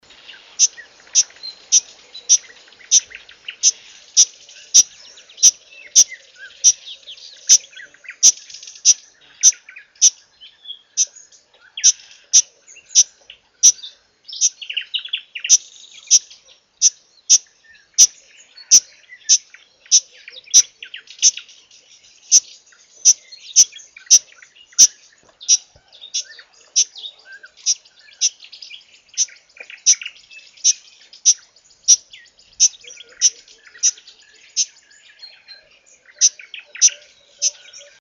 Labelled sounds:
Black-winged Red Bishop (Euplectes hordeaceus)
- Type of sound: song
- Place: South Luangwa National Park Home, Zambia
- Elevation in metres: 510
- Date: 2006-01-17 06:45
- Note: Display song given while perched near top of tall grass